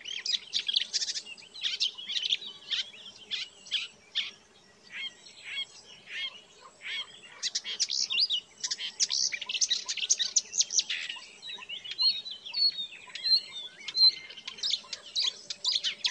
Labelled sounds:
Marsh Warbler (Acrocephalus palustris)